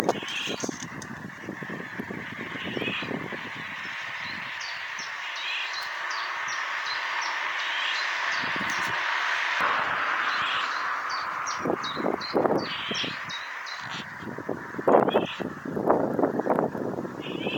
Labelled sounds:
Eurasian Golden Oriole (Oriolus oriolus)
- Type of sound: call
- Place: Gmina Brodnica, śremski, wielkopolskie, Poland
- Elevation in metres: 60
- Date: 2019-07-05 17:00
- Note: Comments: None. Recording modifications: High-pass filter 12 dB 1000Hz. Normalized (DC offset, peak amplitude to -2.0 dB). The recording was cut in the middle, as the whole recording was obstructed by a passing car. Habitat (inc. vegetation and level): A deciduous tree near a watercourse draining into a fish pond. Ecotone of a grove and a reed bed, separated by a ~3m wide path. Road to the left. Bird calling from the tree canopy. Behaviour: Bird concealed by canopy. Sex (with ID cues): None. Weather and other conditions: Cloudy afternoon. Comments on other birds: Phylloscopus collybita singing from a neighbouring tree at 0:04 and 0:11